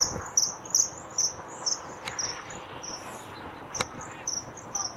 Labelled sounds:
Common Kingfisher (Alcedo atthis)
- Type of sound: call
- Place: Bradford District (near Riddlesden), West Yorkshire, England, United Kingdom
- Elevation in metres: 90
- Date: 2015-03-08 11:30